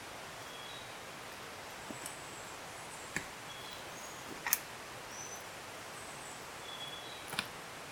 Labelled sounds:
Slaty-backed Nightingale-Thrush (Catharus fuscater)
- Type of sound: song
- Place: Bosque de Paz Biological Reserve, Costa Rica
- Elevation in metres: 1500
- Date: 2019-03-11 05:30